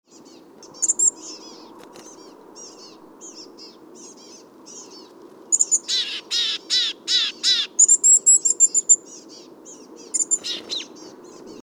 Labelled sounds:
Grey-headed Chickadee (Poecile cinctus)
- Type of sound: call
- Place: Kiruna, Lappland, Sweden
- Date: 2010-06-27 05:32
- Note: Calls from nestlings in background